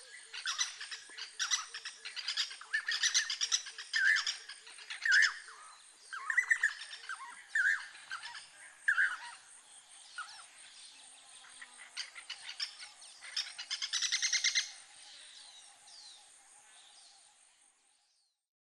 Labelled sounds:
Levaillant's Cuckoo (Clamator levaillantii)
- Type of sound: call